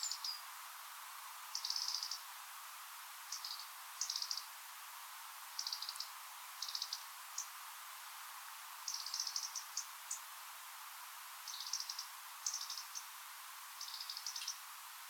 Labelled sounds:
European Robin (Erithacus rubecula)
- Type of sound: call